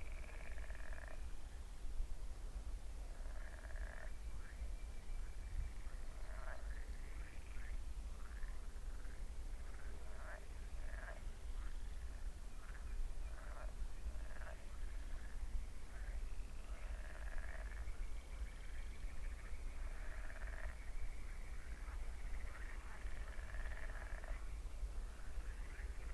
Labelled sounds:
Baillon's Crake (Zapornia pusilla)